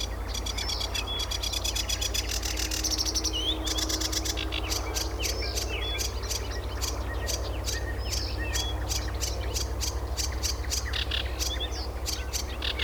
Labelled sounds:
Sedge Warbler (Acrocephalus schoenobaenus)
- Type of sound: song